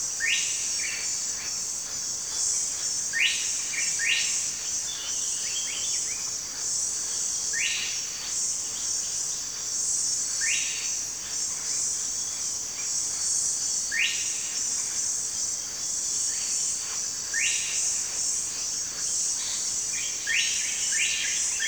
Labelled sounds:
Common Square-tailed Drongo (Dicrurus ludwigii)
- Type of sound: call
- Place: Ukami Forest, Udzungwa Mts, Iringa Region, Tanzania
- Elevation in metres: 1140
- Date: 2003-02-25
- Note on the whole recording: Feeding party - sq.drongo is the leader. Filtering option 'high pass' used in Audacity